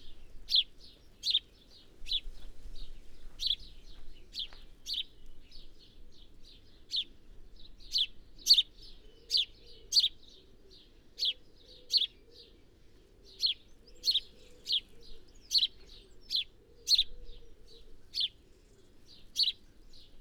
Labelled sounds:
House Sparrow (Passer domesticus)
- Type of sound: song